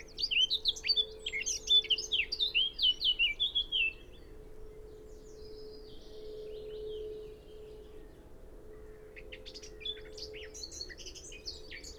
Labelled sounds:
Eurasian Blackcap (Sylvia atricapilla)
- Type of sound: song